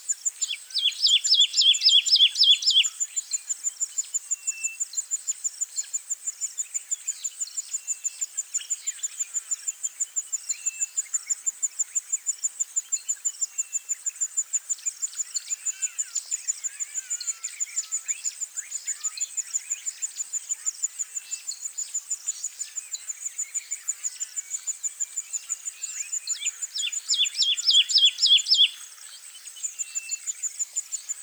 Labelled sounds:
Golden-breasted Bunting (Emberiza flaviventris)
- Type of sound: song